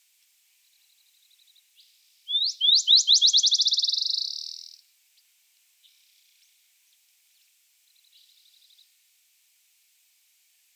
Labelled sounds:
Black-chinned Sparrow (Spizella atrogularis)
- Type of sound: song